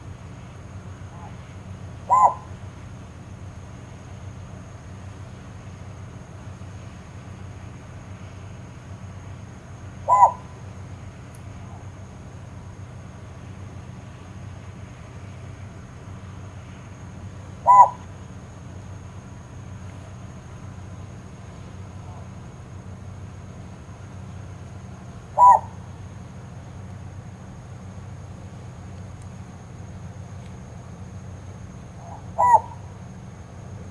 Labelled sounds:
Mantanani Scops Owl (Otus mantananensis)
- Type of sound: call
- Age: adult
- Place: Kampong Mantanani, Sabah, Malaysia
- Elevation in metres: 0
- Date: 2022-08-26 00:00
- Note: call after rain